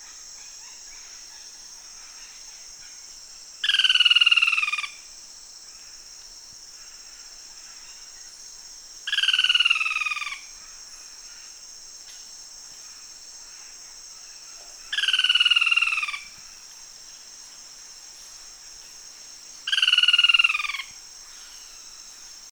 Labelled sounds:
Chestnut-crowned Foliage-gleaner (Automolus rufipileatus)
- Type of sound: song